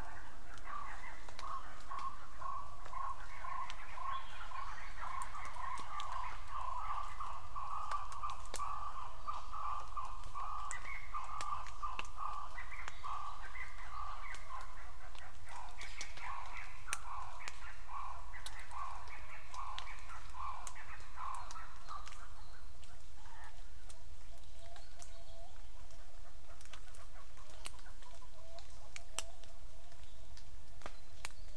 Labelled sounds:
Blue-winged Kookaburra (Dacelo leachii)
- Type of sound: song